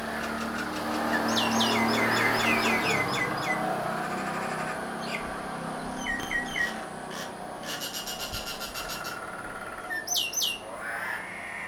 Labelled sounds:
Common Myna (Acridotheres tristis)
- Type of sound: call
- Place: Orchid Island, Taiwan
- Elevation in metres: 30
- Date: 2020-04-18 17:30